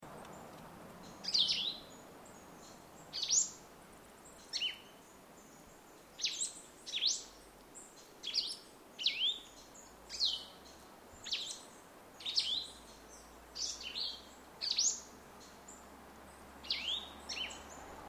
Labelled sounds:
Yellow-winged Vireo (Vireo carmioli)
- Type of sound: song
- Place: Volcan Poas NP, Costa Rica
- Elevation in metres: 2500
- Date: 2011-03-05